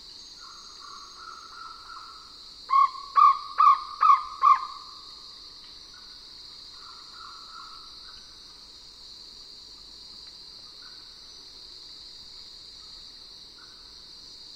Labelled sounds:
Jungle Owlet (Glaucidium radiatum)
- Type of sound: call